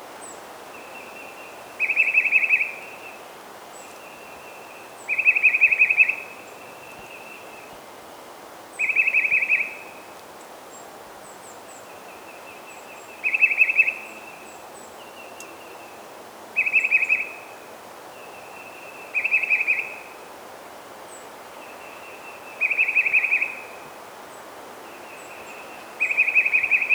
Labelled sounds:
Tufted Titmouse (Baeolophus bicolor)
- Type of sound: song
- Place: Chapel Hill, Orange County, North Carolina, United States
- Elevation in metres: 130
- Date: 2024-03-24 09:30